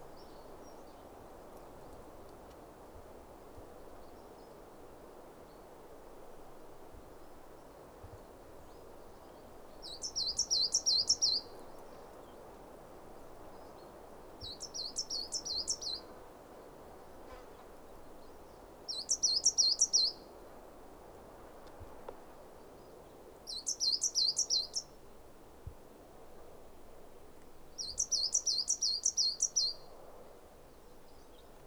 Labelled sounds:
Coal Tit (Periparus ater)
- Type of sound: song